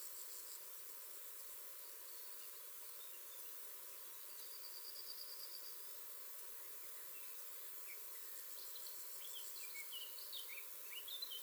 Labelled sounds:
Eurasian Blackcap (Sylvia atricapilla)
- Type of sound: song